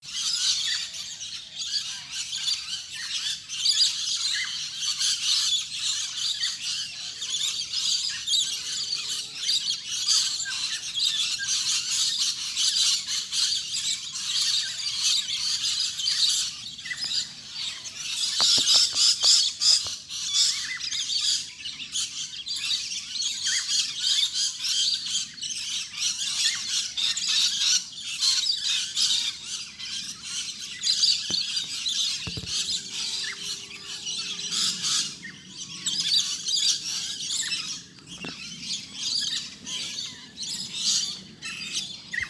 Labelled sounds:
Red-collared Lorikeet (Trichoglossus rubritorquis)
- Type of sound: call
- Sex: female, male
- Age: adult
- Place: Muirhead, City of Darwin, Northern Territory, Australia
- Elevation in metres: 20
- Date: 2022-12-18 07:04
- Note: calls from flock feeding on blossoming trees